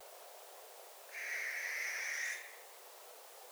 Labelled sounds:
Western Barn Owl (Tyto alba)
- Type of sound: call
- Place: Kerlouan, France
- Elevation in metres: 10
- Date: 2023-04-03 00:00